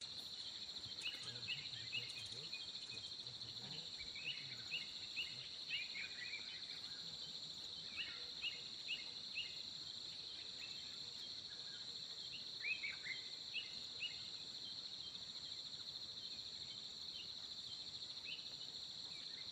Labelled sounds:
Long-billed Forest Warbler (Artisornis moreaui)
- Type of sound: call
- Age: adult
- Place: Amani nature reserve, East Usambara, Tanga, Tanzania
- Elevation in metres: 900
- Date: 2022-11-15 8:14
- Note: in lantana camara bushes